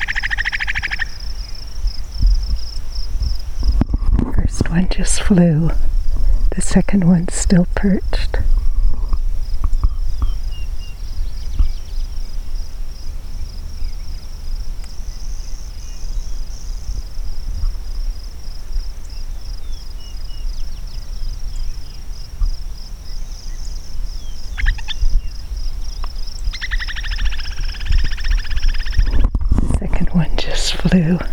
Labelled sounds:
Upland Sandpiper (Bartramia longicauda)